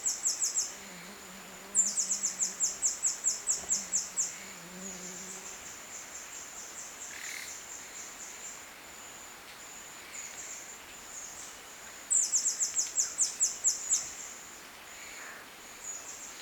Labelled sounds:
White-chinned Sapphire (Chlorestes cyanus)
- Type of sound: song